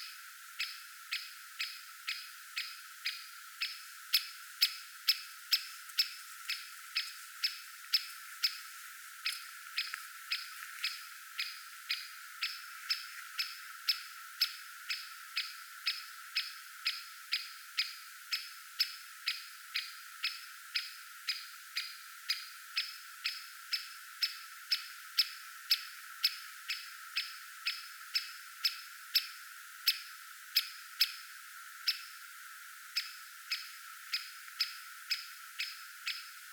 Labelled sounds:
Great Spotted Woodpecker (Dendrocopos major)
- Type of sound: call